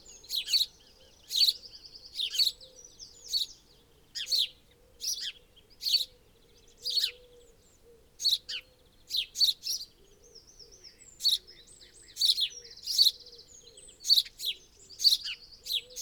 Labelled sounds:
House Sparrow (Passer domesticus)
- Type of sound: call
- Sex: female, male
- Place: Ryedale District (near Helperthorpe), North Yorkshire, England, United Kingdom
- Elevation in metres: 80
- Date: 2013-07-24 05:27